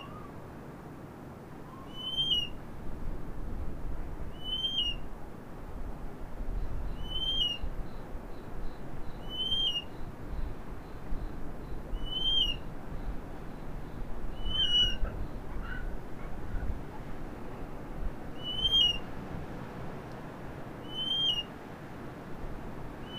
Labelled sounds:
Black-bellied Storm Petrel (Fregetta tropica)
- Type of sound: song